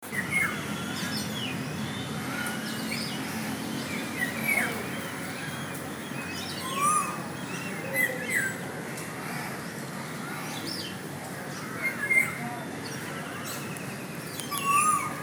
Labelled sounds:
Indian Golden Oriole (Oriolus kundoo)
- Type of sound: subsong
- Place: Mumbai, Mumbai Suburban, Maharashtra, India
- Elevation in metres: 20
- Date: 2020-04-02 07:55